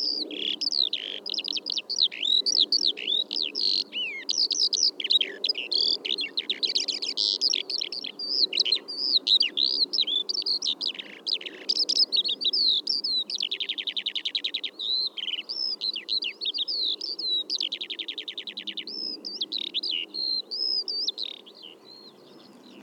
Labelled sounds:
Eurasian Skylark (Alauda arvensis)
- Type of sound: song